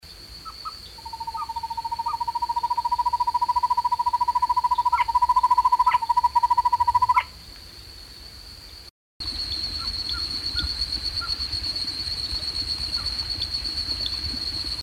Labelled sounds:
Buff-fronted Owl (Aegolius harrisii)
- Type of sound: call, song
- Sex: female, male
- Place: Azuay: upper Yunguilla Valley, Ecuador
- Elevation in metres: 1650
- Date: 2007-03-03 20:10
- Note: Extract from long recording